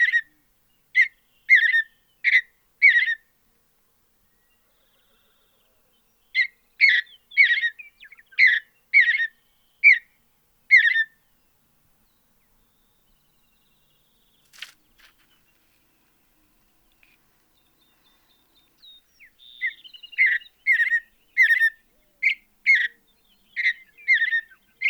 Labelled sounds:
Mountain Bluebird (Sialia currucoides)
- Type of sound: dawn song